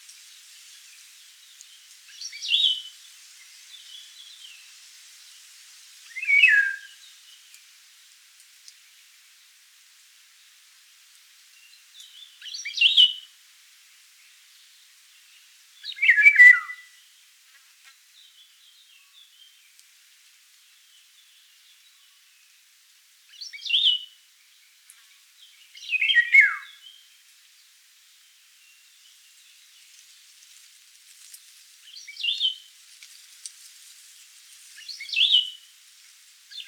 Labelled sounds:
Eurasian Golden Oriole (Oriolus oriolus)